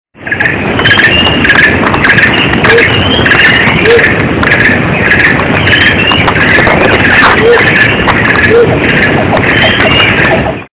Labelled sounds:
Javan Leafbird (Chloropsis cochinchinensis)
- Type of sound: call
- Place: Watuondo-Tahura Raden Soerjo, East Java, Indonesia
- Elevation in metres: 1500
- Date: 2013-05-05 06:30
- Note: Sound was recorded close to the road passed by motor vehicles; the weather was not very sunny; the forest is quite pristine with dense canopy. This is one of few spots where we can find the Blue-winged leafbird. Distance from observer is approx. 10